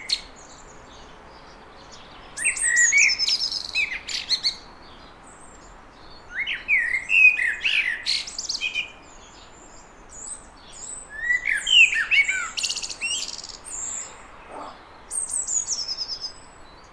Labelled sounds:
Common Blackbird (Turdus merula)
- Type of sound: song